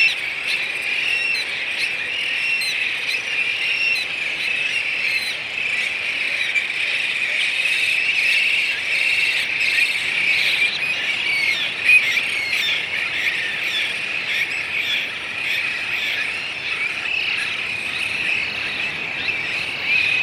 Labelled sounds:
Cassin's Auklet (Ptychoramphus aleuticus)
- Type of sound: song